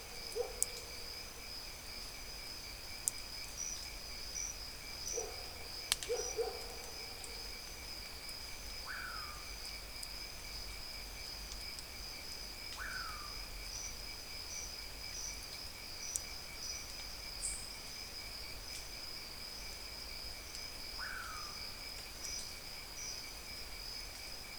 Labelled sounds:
Ocellated Poorwill (Nyctiphrynus ocellatus)
- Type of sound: song